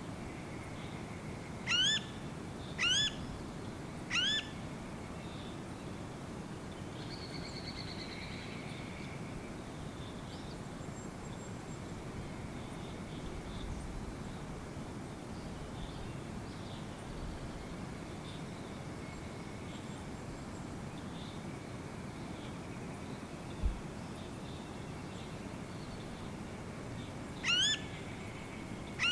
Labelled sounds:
Crimson-mantled Woodpecker (Colaptes rivolii)